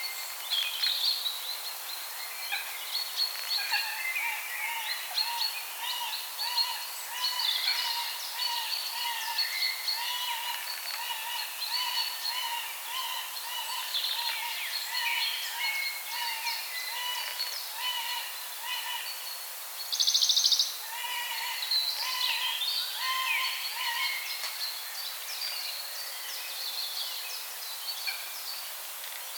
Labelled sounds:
Northern Goshawk (Accipiter gentilis)
- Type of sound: call
- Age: adult
- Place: Béruges, Vienne, Nouvelle-Aquitaine, France
- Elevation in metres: 140
- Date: 2020-04-08 07:29